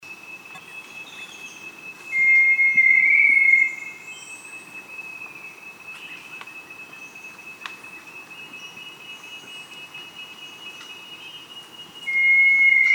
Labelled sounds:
Little Tinamou (Crypturellus soui)
- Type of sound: song
- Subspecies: albigularis
- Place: Boa Nova, BA - wet forest, Brazil
- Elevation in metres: 825
- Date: 2002-07-24 07:00
- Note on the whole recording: Humid forest. At the end a second bird sings further off. The long song is given by the male, the short song by the female. On 02/06/2019 I revisited this recording and was surprised that I stated so confidently that the long song is given by the male, the short song by the female. I can't remember my authority for this statement. It certainly wasn't from personal observation!